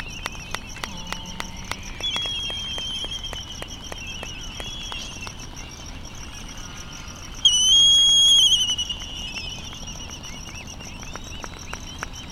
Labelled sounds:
Laysan Albatross (Phoebastria immutabilis)